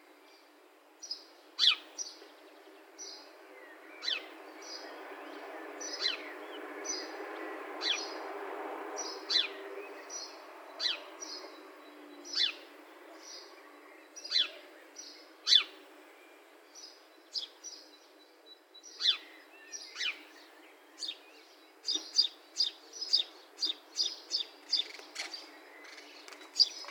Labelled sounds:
House Sparrow (Passer domesticus)